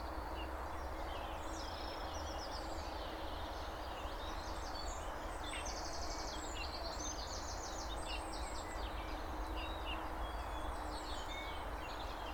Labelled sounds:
Eurasian Bullfinch (Pyrrhula pyrrhula)
- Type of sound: song
- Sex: male
- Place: Arrondissement de Quimper (near Quimper), Finistère, Bretagne, France
- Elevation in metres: 40
- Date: 2023-05-12 07:47